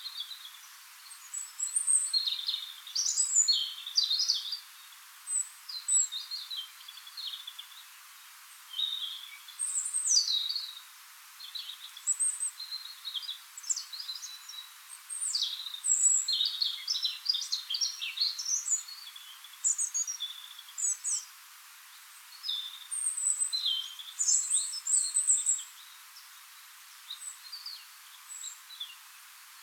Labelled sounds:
European Robin (Erithacus rubecula)